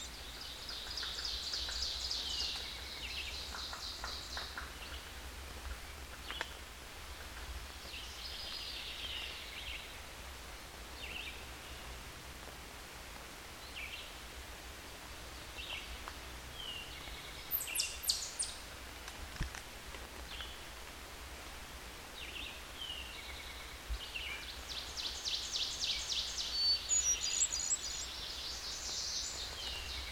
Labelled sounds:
Hermit Thrush (Catharus guttatus)